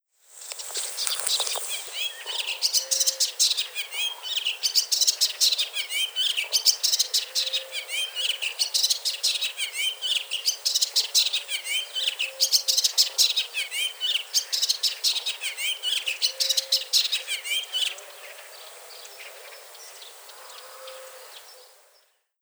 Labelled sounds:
Eastern Olivaceous Warbler (Iduna pallida)
- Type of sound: call, song
- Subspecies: elaeica
- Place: Atakent Sitesi, Ankara, Turkey
- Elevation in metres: 1200
- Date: 2023-06-18 08:30